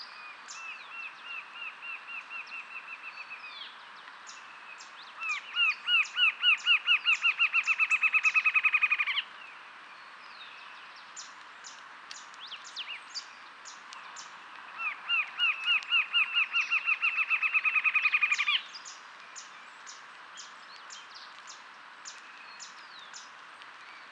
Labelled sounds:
Rufous-capped Antshrike (Thamnophilus ruficapillus)
- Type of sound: song